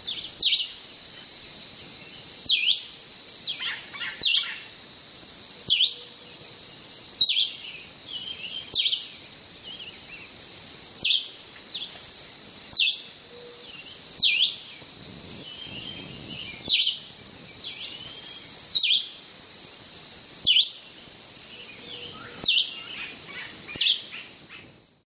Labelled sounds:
Chivi Vireo (Vireo chivi)
- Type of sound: song